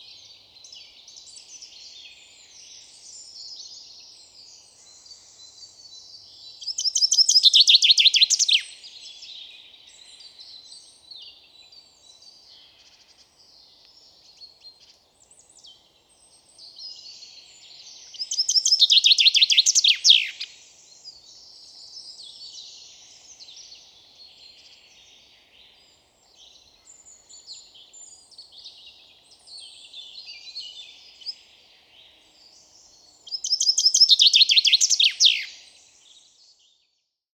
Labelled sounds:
Common Chaffinch (Fringilla coelebs)
- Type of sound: song